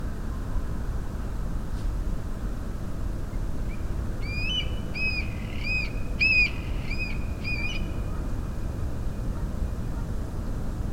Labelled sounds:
Eurasian Stone-curlew (Burhinus oedicnemus)
- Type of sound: nocturnal flight call
- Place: Moeskroen, Henegouwen, Waals Gewest, Belgium
- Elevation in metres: 40
- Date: 2022-05-05 23:00